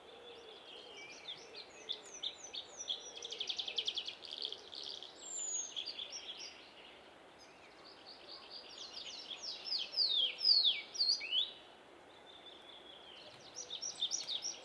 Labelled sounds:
Tree Pipit (Anthus trivialis)
- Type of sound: song
- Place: Umeå stad, Västerbottens län, Sweden
- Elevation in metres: 10
- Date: 2018-05-10 22:00